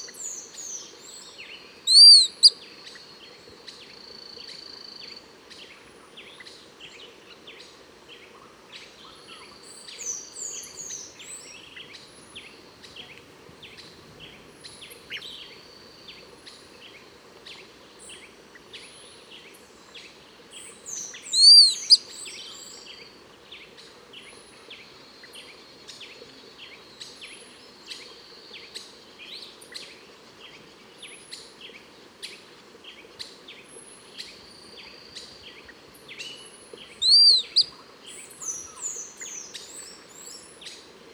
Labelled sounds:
Rufous-thighed Kite (Harpagus diodon)
- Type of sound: call